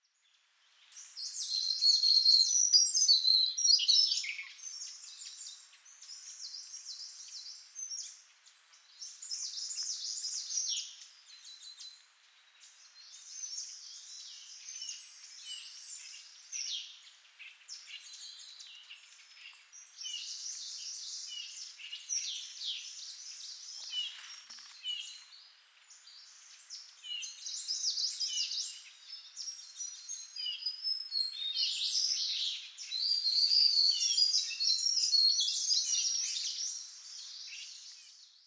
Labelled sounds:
Himalayan Shortwing (Brachypteryx cruralis)
- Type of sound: song
- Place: Phou Sam Soum, Xiangkhouang, Laos
- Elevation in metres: 2200
- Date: 2023-04-22 10:00